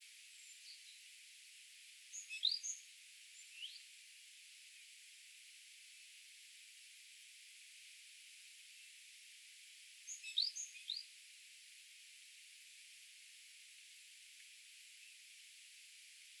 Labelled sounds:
Great Tit (Parus major)
- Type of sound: call, song
- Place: Siebentischwald, Augsburg, Bavarian Swabia, Bavaria, Germany
- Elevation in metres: 500
- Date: 2015-01-23 07:30
- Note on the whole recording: A>song(?) -- B>call in mixed forest - sound was trapped - For all improvement suggestions of this Bird I would be obliged!